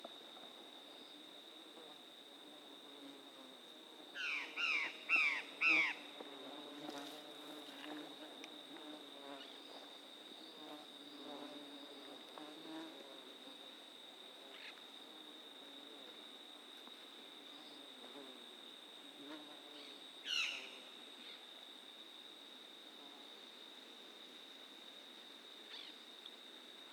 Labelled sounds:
Curl-crested Jay (Cyanocorax cristatellus)
- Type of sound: call, song
- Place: Est Parraga, Yacuma, Beni Department, Bolivia
- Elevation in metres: 150
- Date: 2021-09-28 16:03